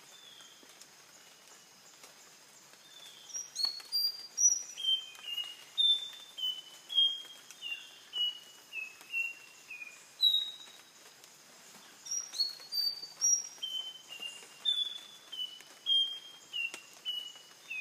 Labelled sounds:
Northern Nightingale-Wren (Microcerculus philomela)
- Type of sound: song